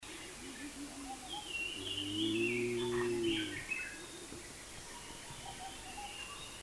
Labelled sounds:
Nilgiri Wood Pigeon (Columba elphinstonii)
- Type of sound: call
- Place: Mahabaleshwar, Satara, Maharashtra, India
- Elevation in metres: 1300
- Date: 2014-05-11 09:30